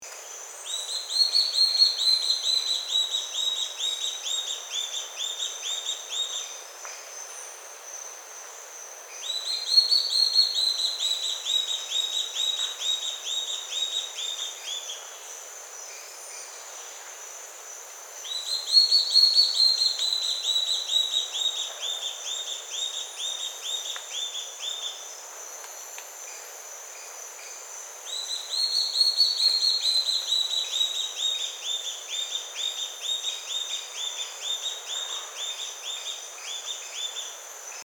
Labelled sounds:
Spot-backed Antbird (Hylophylax naevius)
- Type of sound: song
- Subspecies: naevius
- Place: 5km west of San Isidro, Bolivar, Venezuela
- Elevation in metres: 170
- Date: 2008-07-08 09:45